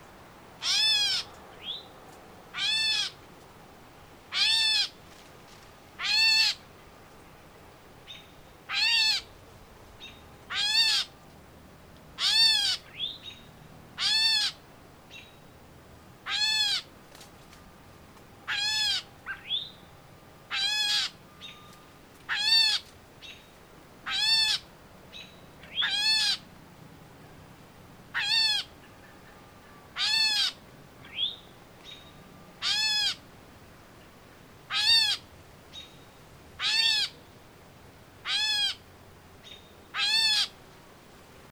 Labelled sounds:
Grey Catbird (Dumetella carolinensis)
- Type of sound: alarm call